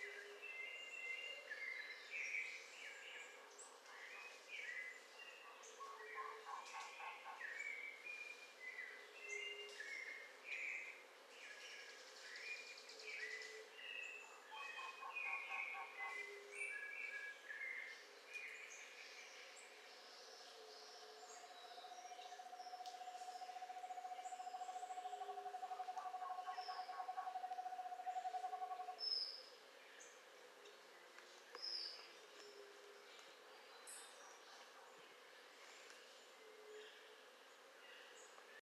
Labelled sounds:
Middle American Screech Owl (Megascops guatemalae)
- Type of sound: song